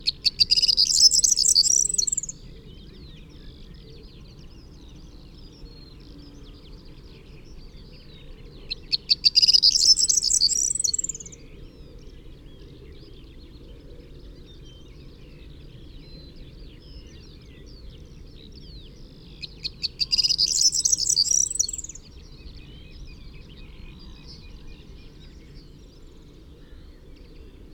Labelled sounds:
Corn Bunting (Emberiza calandra)
- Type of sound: song
- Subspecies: calandra
- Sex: male
- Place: Ryedale District (near Helperthorpe), North Yorkshire, England, United Kingdom
- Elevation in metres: 80
- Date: 2010-05-23 06:42